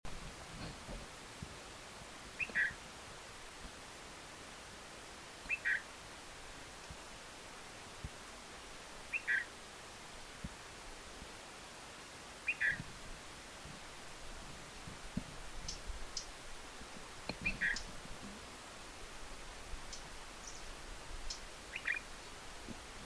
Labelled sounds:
Red-vented Bulbul (Pycnonotus cafer)
- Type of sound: call
- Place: am India saldi pond
- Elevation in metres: 3
- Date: 2011-11-08 9:00